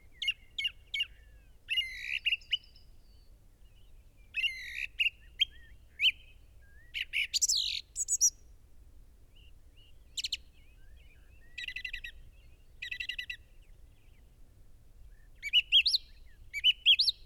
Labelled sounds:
Song Thrush (Turdus philomelos)
- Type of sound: song